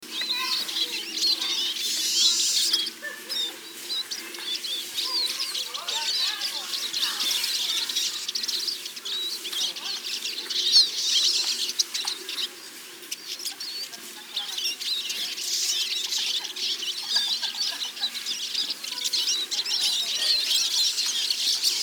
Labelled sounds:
Eurasian Siskin (Spinus spinus)
- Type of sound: alarm call, subsong
- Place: Warszawa (near Warsaw), Warszawa, Masovian Voivodeship, Poland
- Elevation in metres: 100
- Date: 2013-10-20 15:32
- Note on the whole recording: Subsinging flock of birds - especialy loud after aggressive dispute in: 1:59.583